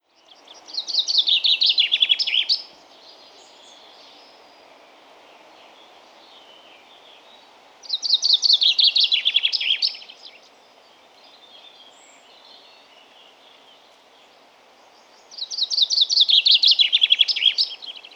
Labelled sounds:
Common Chaffinch (Fringilla coelebs)
- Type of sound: song
- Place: Trilla, Pyrénées-Orientales, Occitanie, France
- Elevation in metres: 440
- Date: 2020-05-23 14:00